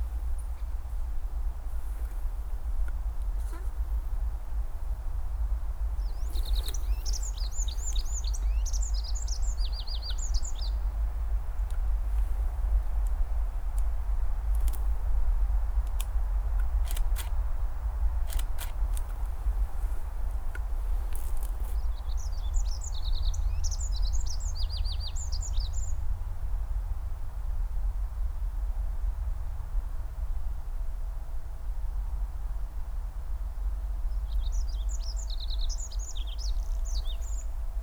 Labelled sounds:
Olive-backed Pipit (Anthus hodgsoni)
- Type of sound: song